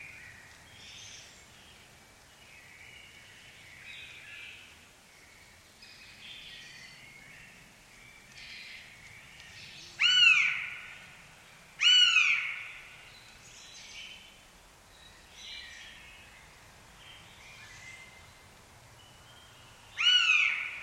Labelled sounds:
Northern Goshawk (Accipiter gentilis)